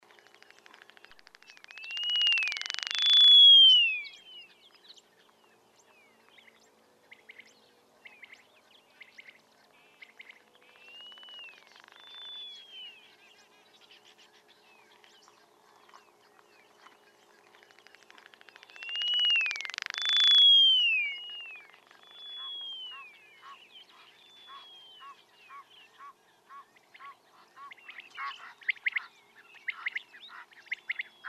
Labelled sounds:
Cape Clapper Lark (Mirafra apiata)
- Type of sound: song
- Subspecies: marjoriae
- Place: South of Swellendam, Western Cape, South Africa
- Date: 2017-09-27 08:30